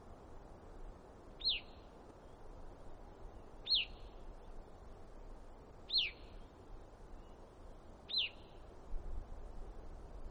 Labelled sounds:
Grey-cheeked Thrush (Catharus minimus)